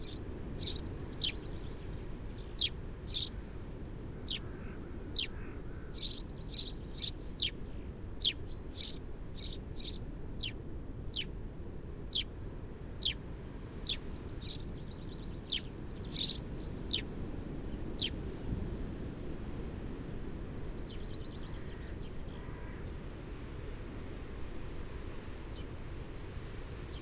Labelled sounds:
Eurasian Tree Sparrow (Passer montanus)
- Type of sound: call
- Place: Ryedale District (near West Lutton), North Yorkshire, England, United Kingdom
- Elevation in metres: 100
- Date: 2015-03-02 07:40